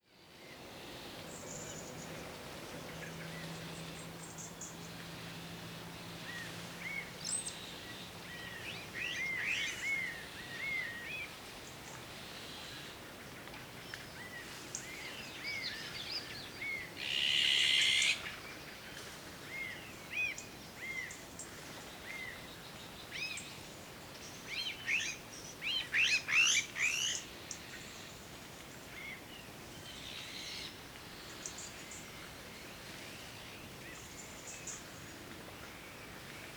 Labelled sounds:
Iberian Magpie (Cyanopica cooki)
- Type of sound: call, flight call
- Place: Santo Estêvão, Tavira, Faro, Portugal
- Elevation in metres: 10
- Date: 2019-12-06 17:31